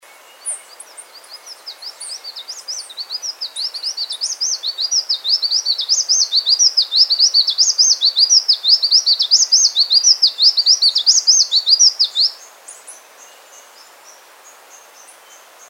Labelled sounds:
Spectacled Whitestart (Myioborus melanocephalus)
- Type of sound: song
- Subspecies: ruficoronatus
- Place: Reserva Tapichalaca, Valladolid, Zamora-Chinchipe, Ecuador
- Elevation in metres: 2450
- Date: 2001-09-24 06:30